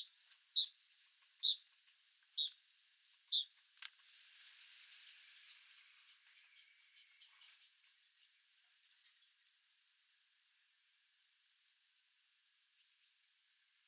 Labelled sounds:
Canyon Wren (Catherpes mexicanus)
- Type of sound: call